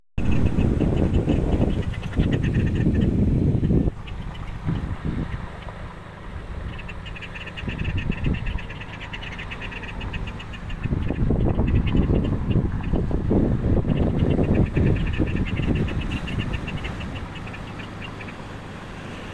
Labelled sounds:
Inca Tern (Larosterna inca)
- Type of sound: duet
- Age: adult
- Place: Av Altamiranon / Norte (near Valparaíso), Valparaiso, Valparaíso, Chile
- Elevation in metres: 10
- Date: 2023-01-10 16:30